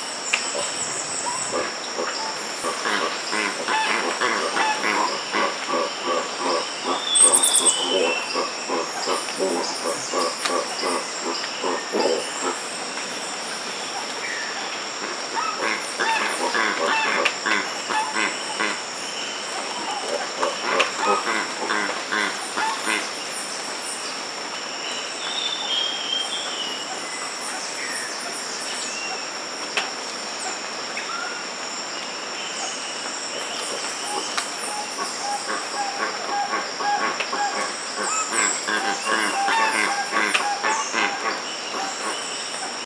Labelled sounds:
Crested Guan (Penelope purpurascens)
- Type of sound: call
- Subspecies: aequatorialis
- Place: Esquinas lodge, Piedras Blancas NP, Puntarenas, Costa Rica
- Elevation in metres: 260
- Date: 2016-12-13 06:00